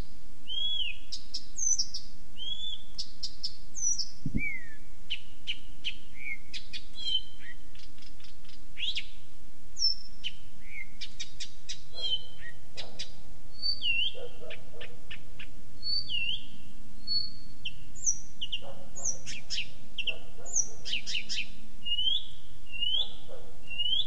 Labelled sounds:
Blyth's Reed Warbler (Acrocephalus dumetorum)
- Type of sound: song